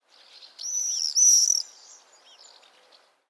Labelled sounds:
Common Swift (Apus apus)
- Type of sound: flight call
- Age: adult
- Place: Poleski NP, Gmina Urszulin, Włodawa County, Lublin Voivodeship, Poland
- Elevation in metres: 170
- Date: 2023-07-19 07:00